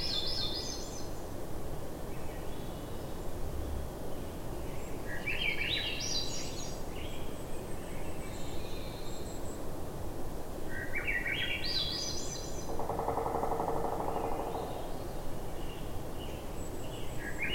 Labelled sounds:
Swainson's Thrush (Catharus ustulatus)
- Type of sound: song